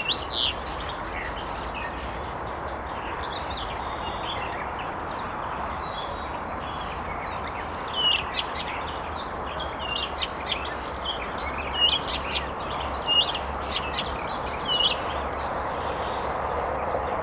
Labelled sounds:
Blyth's Reed Warbler (Acrocephalus dumetorum)
- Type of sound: song